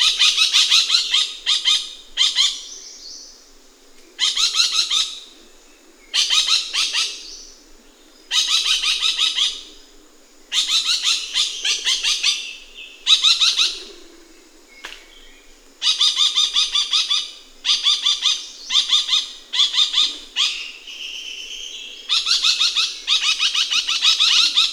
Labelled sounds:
Blue-winged Parakeet (Psittacula columboides)
- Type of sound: call